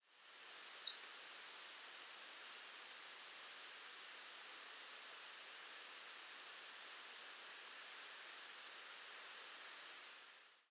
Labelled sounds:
Ortolan Bunting (Emberiza hortulana)
- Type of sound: nocturnal flight call
- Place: Arrondissement d'Oloron-Sainte-Marie (near Larrau), Pyrénées-Atlantiques, Nouvelle-Aquitaine, France
- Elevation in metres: 1300
- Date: 2021-08-29 03:53
- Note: "Plik" and "Tsrp"